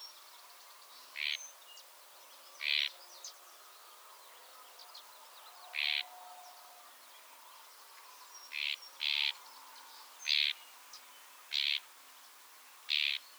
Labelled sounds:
Sedge Wren (Cistothorus stellaris)